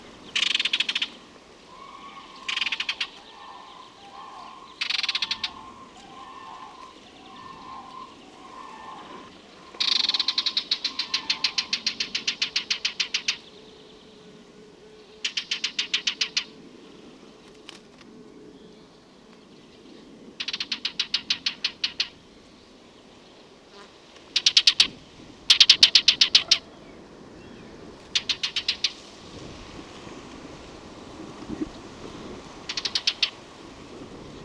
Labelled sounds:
Barred Warbler (Curruca nisoria)
- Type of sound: alarm call, call
- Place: Türju, Saaremaa Parish, Saare maakond, Estonia
- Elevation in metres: 0
- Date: 2020-07-10 10:00